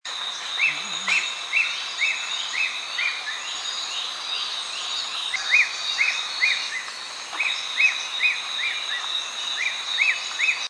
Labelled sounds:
Ornate Hawk-Eagle (Spizaetus ornatus)
- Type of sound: song
- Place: Balbina forest, Bandeira, MG, Brazil
- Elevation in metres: 750
- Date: 2010-06-22 10:00